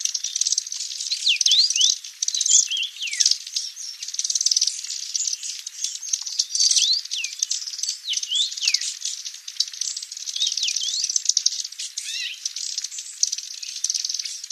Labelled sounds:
Common Rosefinch (Carpodacus erythrinus)
- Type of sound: call, song
- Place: Khar Turan National Park (near Biyārjomand), Shahrud, Semnan, Iran
- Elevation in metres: 1100
- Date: 2019-04-30 07:30